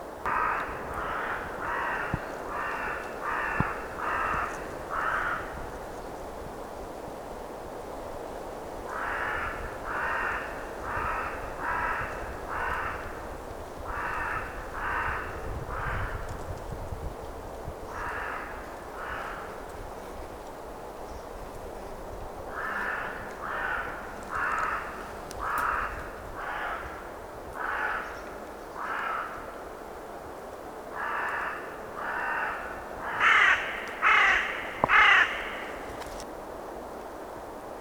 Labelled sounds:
Carrion Crow (Corvus corone)
- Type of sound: call
- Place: Rechka Mishiha village at Baikal Ringing Station, Tankhoy, Irkutsk, Russian Federation
- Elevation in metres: 461
- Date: 2018-05-27 17:01